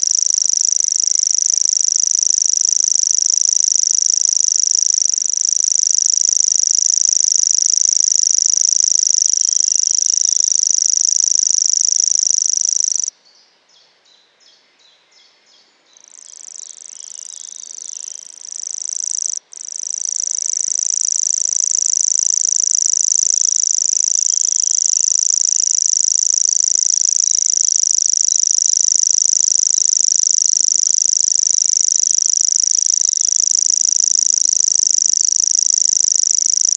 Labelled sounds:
Common Grasshopper Warbler (Locustella naevia)
- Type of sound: song